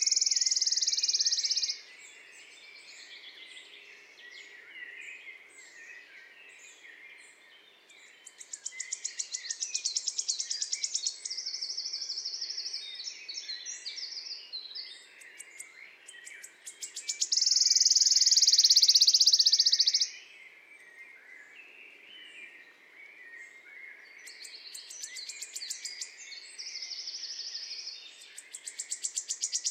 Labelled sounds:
Wood Warbler (Phylloscopus sibilatrix)
- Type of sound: song